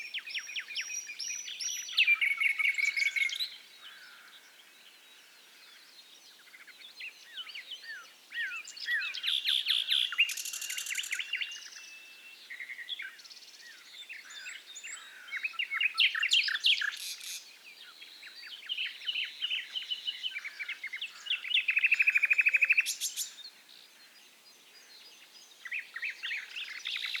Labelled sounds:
Common Nightingale (Luscinia megarhynchos)
- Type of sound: song